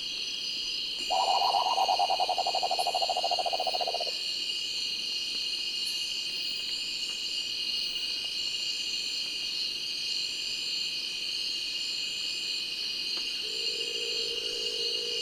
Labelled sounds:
Marbled Frogmouth (Podargus ocellatus)
- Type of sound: call, song
- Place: Waigeo, Raja Ampat Islands, West Papua, Indonesia
- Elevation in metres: 750
- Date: 2014-12-27 03:54